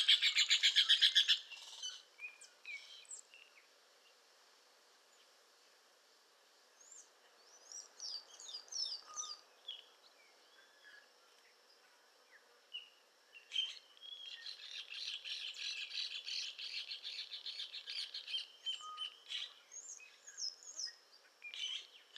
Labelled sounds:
Rufous Hornero (Furnarius rufus)